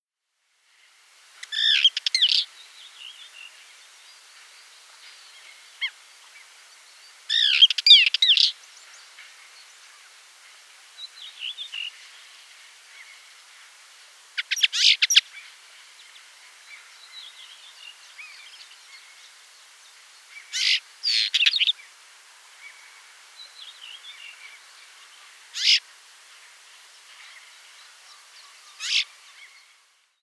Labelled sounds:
Northern Wheatear (Oenanthe oenanthe)
- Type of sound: song
- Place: Træna, Nordland, Norway
- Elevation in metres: 0
- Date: 2015-05-23 07:00
- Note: Imitating Common Tern and Twite